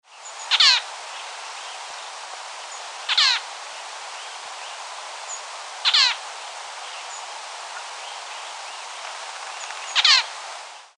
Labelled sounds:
Austral Blackbird (Curaeus curaeus)
- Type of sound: song
- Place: PN Lanin-Paso Tromen, Neuquen, Argentina
- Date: 2004-02-06